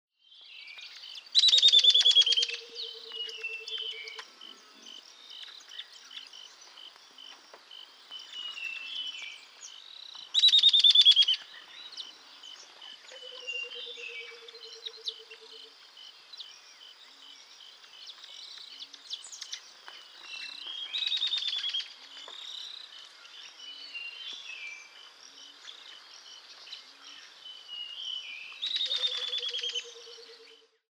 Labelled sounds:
Spectacled Weaver (Ploceus ocularis)
- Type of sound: song
- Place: Entrance road Nyika NP, Malawi
- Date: 2017-12-12 06:30